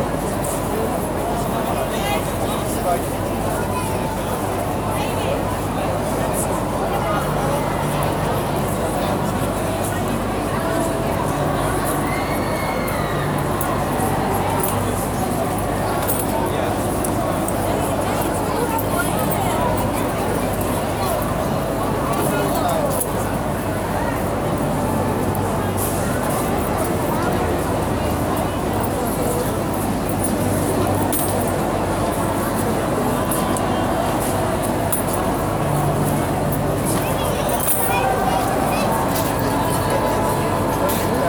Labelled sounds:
Silver Gull (Chroicocephalus novaehollandiae)
- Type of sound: call